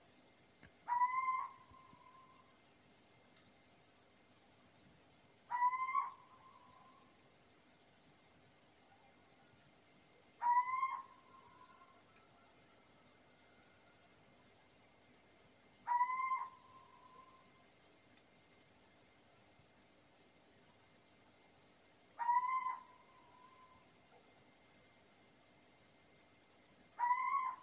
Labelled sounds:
Little Owl (Athene noctua)
- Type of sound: song